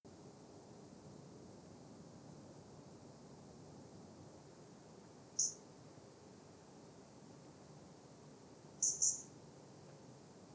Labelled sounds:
European Robin (Erithacus rubecula)
- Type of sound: call
- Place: Arnhem, Arnhem, Gelderland, Netherlands
- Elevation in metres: 10
- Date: 2019-12-01 07:32